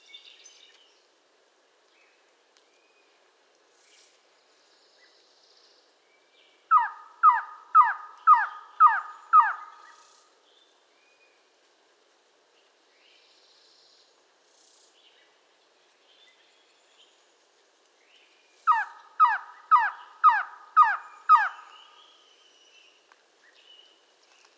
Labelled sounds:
Mountain Trogon (Trogon mexicanus)
- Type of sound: song